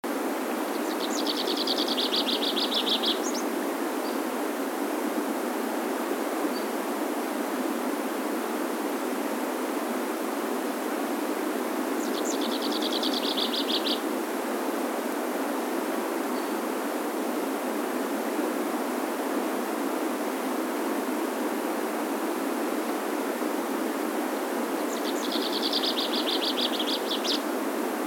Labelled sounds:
Greenish Yellow Finch (Sicalis olivascens)
- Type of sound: song
- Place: Cochabamba: Cerro Kheñwa Sandora, Bolivia
- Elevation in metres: 3900
- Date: 1987-04-12